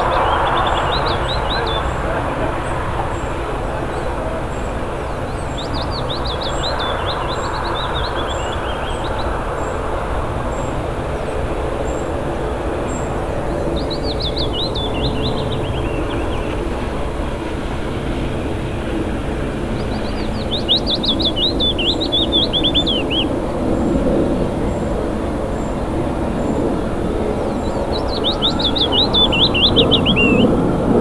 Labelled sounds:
Willow Warbler (Phylloscopus trochilus)
- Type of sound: song